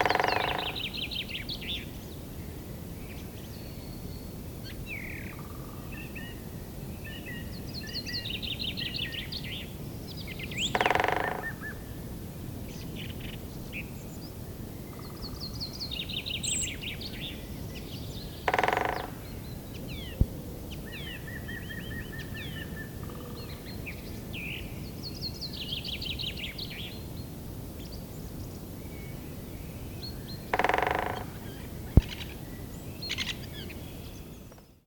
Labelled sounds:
Great Spotted Woodpecker (Dendrocopos major)
- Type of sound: drumming